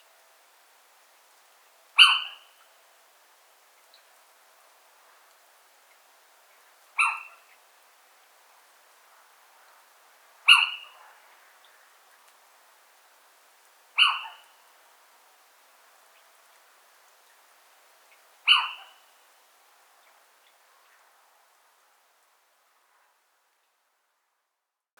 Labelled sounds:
Little Owl (Athene noctua)
- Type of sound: call